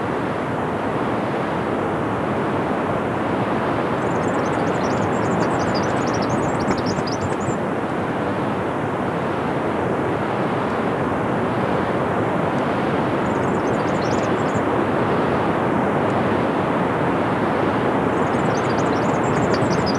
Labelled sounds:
Citrine Warbler (Myiothlypis luteoviridis)
- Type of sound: song